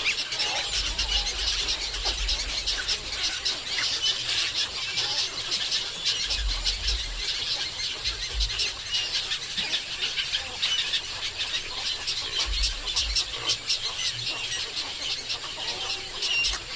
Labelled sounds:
Western Cattle Egret (Bubulcus ibis)
- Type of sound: song